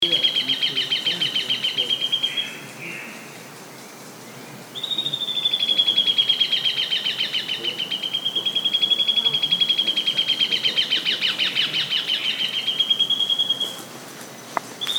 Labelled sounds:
Rufous-breasted Leaftosser (Sclerurus scansor)
- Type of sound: song
- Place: 4x4 Trail, Reserva Ecológica de Guapiaçu, RJ, Brazil
- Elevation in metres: 190
- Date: 2014-09-09 09:18
- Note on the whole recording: Song from an unseen but close bird. Short gap of about 15 seconds in cut. Signal amplified several dB and noise below 100Hz filtered